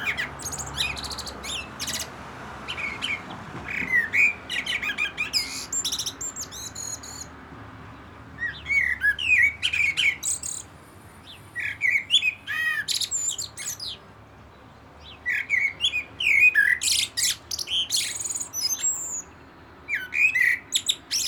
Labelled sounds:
Common Blackbird (Turdus merula)
- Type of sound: song